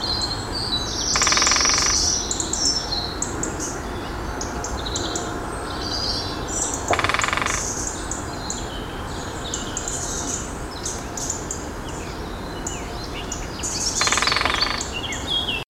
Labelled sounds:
Great Spotted Woodpecker (Dendrocopos major)
- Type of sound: drumming
- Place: Vila Real, Vila Real, Portugal
- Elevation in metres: 500
- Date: 2017-03-08 10:00